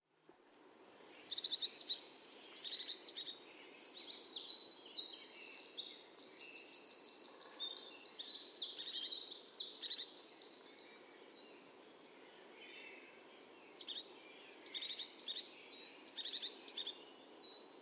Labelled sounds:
European Crested Tit (Lophophanes cristatus)
- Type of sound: dawn song, song
- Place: Tyresta National Park, Sweden
- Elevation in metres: 20
- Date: 2021-04-04 06:30